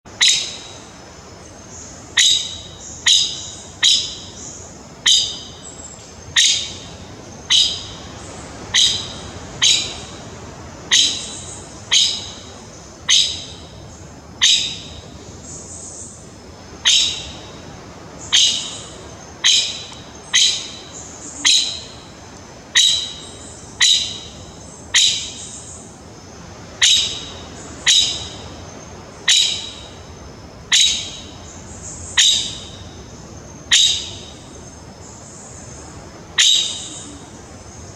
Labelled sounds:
Palawan Peacock-Pheasant (Polyplectron napoleonis)
- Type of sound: call
- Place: St. Paul's Subterranean national park, Palawan, Philippines
- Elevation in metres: 10
- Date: 2017-02-26 07:30
- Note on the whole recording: Converted to Mp3 from video made with a Nikon CoolPix P900